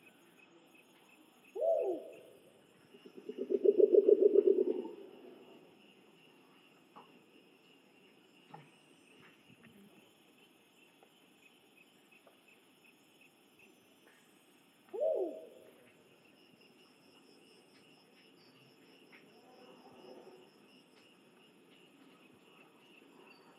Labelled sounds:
Black-banded Owl (Strix huhula)
- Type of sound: call, song
- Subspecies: huhula
- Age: adult
- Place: Sadiri Lodge, Bolivia
- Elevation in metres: 900
- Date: 2023-11-03 20:25
- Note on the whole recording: not seen; interval shortened at 4:19; based on my annotation, I could not hear that some were songs, e.g., after 4:34 and 5:28, the introductory notes not audible (the bird was distant, but the last note was obvious to me)